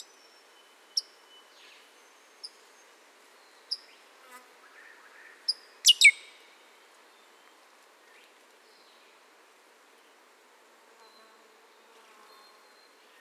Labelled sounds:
Crescent Honeyeater (Phylidonyris pyrrhopterus)
- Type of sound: song